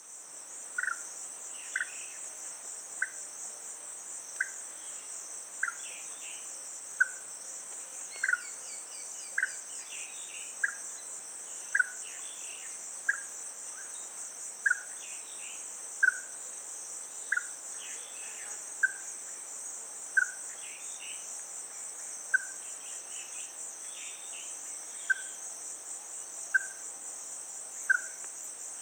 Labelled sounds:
Yellow-fronted Tinkerbird (Pogoniulus chrysoconus)
- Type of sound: song
- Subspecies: chrysoconus
- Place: Wassadou, Tambacounda, Senegal
- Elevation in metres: 10
- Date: 2018-12-22 17:00